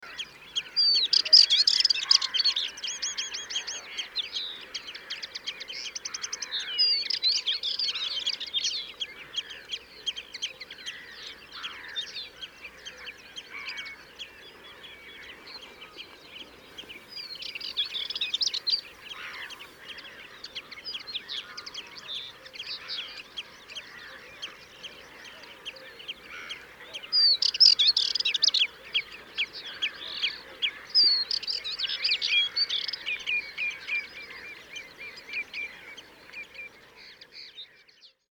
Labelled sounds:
Spectacled Warbler (Curruca conspicillata)
- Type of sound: song
- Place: Burnham-Overy-Staithe, Norfolk, United Kingdom
- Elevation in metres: 0
- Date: 2014-06-04 05:54